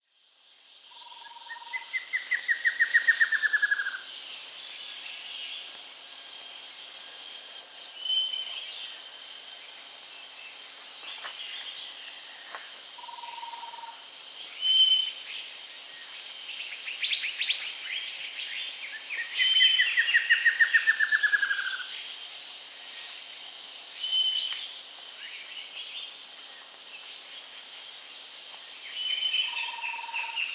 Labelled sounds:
Scarlet-rumped Trogon (Harpactes duvaucelii)
- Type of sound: song
- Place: Taman Negara National Park, Malaysia
- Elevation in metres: 110
- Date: 1988-03-02 12:00